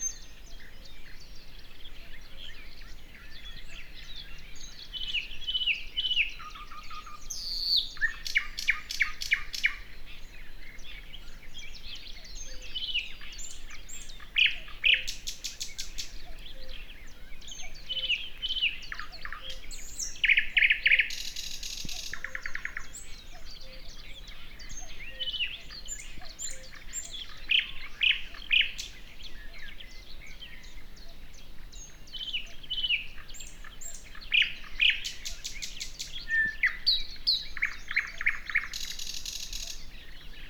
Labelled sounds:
Thrush Nightingale (Luscinia luscinia)
- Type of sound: song